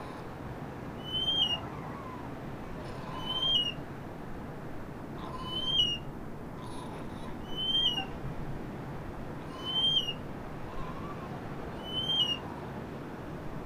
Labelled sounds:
Black-bellied Storm Petrel (Fregetta tropica)
- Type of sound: song